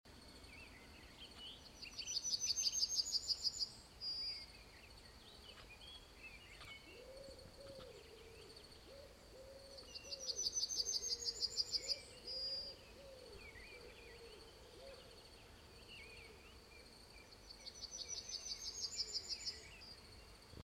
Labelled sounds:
Yellowhammer (Emberiza citrinella)
- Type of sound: song
- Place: Merishausen, Schaffhausen, Schaffhausen, Switzerland
- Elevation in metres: 850
- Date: 2020-05-08 07:00